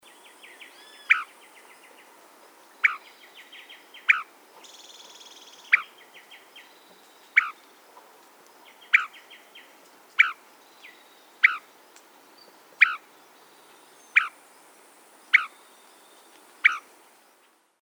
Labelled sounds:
Olivaceous Elaenia (Elaenia mesoleuca)
- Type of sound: call
- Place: Campos do Jordão, SP, Brazil
- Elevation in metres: 1700
- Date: 2002-04-03 16:53